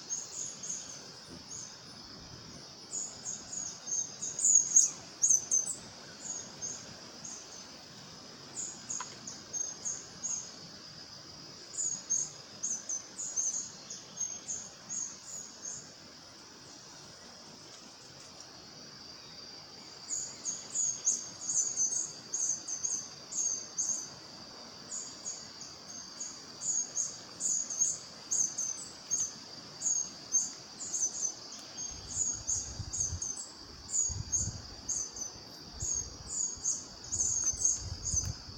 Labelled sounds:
Rufous-tailed Hummingbird (Amazilia tzacatl)
- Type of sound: dawn song